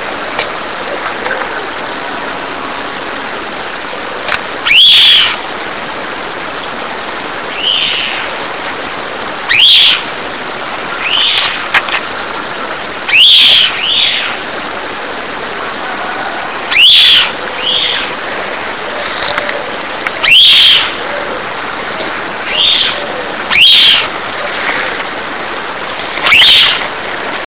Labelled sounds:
Large-tailed Antshrike (Mackenziaena leachii)
- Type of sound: call